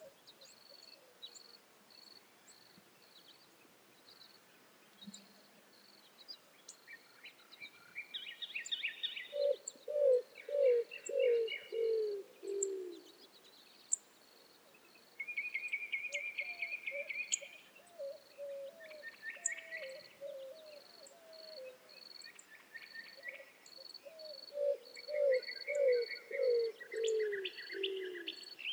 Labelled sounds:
Greater Roadrunner (Geococcyx californianus)
- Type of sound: song